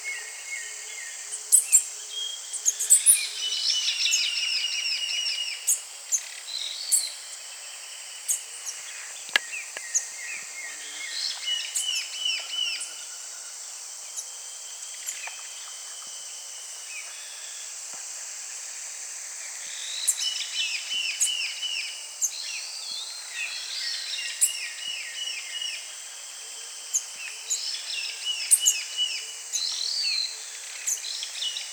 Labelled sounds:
Opal-crowned Tanager (Tangara callophrys)
- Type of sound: call